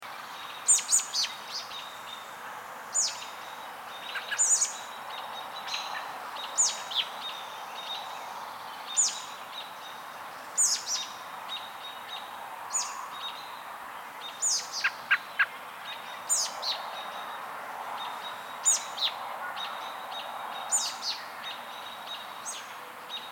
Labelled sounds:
American Robin (Turdus migratorius)
- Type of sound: call
- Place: Sioux Center, Sioux, Iowa, United States
- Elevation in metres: 440
- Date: 2012-06-23 21:00
- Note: Calling from the sidewalk in front of a house